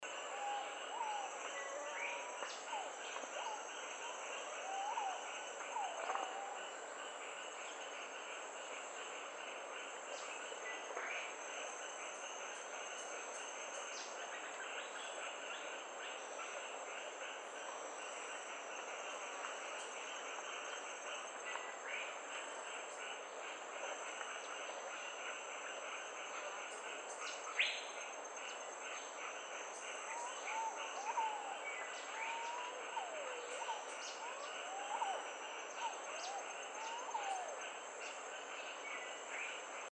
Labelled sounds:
Thick-billed Green Pigeon (Treron curvirostra)
- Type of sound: song
- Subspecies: smicrus
- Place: North Siberut, Kepulauan Mentawai, West Sumatra, Indonesia
- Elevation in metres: 50
- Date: 2019-08-23 08:48
- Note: "Barusan Green Pigeon"